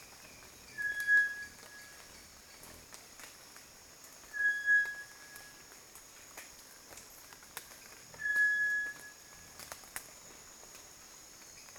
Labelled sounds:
Cinereous Tinamou (Crypturellus cinereus)
- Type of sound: song
- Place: Km0.5, Piste de la Crique Dardanelles, Mana, French Guiana
- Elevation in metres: 60
- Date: 2012-12-25 07:05
- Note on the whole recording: Distance to mic. 15m. Movement (rather than whole bird) seen. After whistled imitation